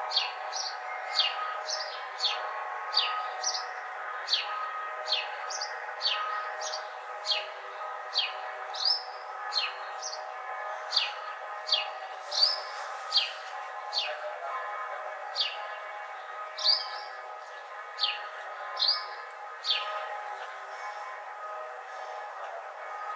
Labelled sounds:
House Sparrow (Passer domesticus)